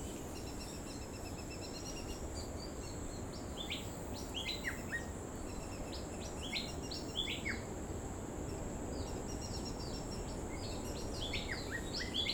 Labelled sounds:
Melanesian Whistler (Pachycephala chlorura)
- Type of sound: song